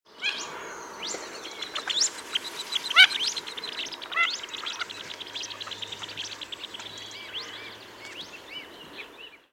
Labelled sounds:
Mandarin Duck (Aix galericulata)
- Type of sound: flight call
- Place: Diest, Vlaams-Brabant, Vlaanderen, Belgium
- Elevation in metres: 20
- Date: 2021-03-23 20:25
- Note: 3 birds in chase of each other making strange whistling noises